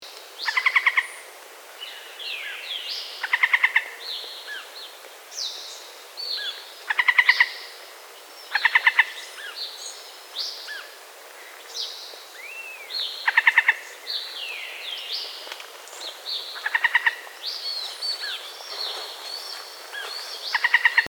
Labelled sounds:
Henna-hooded Foliage-gleaner (Clibanornis erythrocephalus)
- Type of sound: song
- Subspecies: erythrocephalus
- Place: Jorupe reserve, east of Macará, Loja, Ecuador
- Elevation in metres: 600
- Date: 2008-01-19 06:40